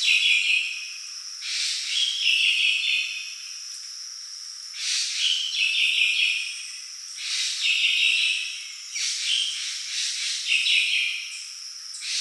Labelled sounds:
Balicassiao (Dicrurus balicassius)